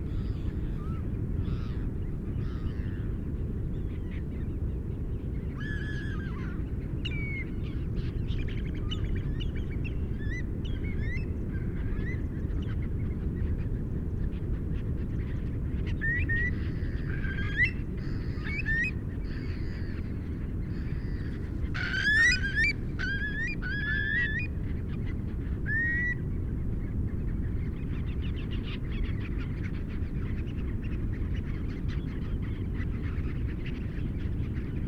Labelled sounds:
Eurasian Curlew (Numenius arquata)